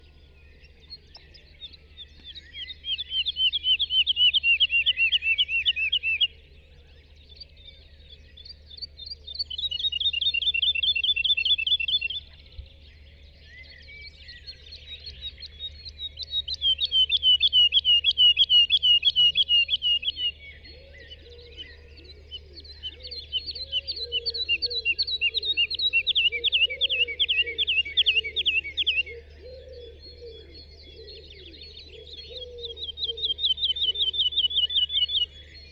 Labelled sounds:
Woodlark (Lullula arborea)
- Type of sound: song
- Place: F.d. Hässlinge sjö, Trögden, Uppland, Sweden
- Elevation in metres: 20
- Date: 2023-05-15 04:33
- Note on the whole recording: *Dense soundscape